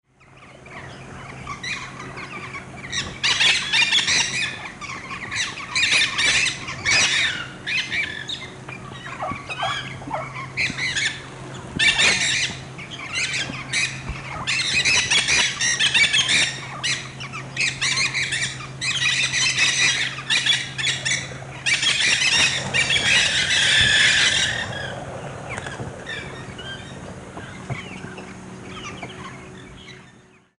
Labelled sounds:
Dusky-headed Parakeet (Aratinga weddellii)
- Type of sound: call, calls
- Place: Orellana: Añangu, s-bank Río Napo, Ecuador
- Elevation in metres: 220
- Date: 1995-12-15 7:25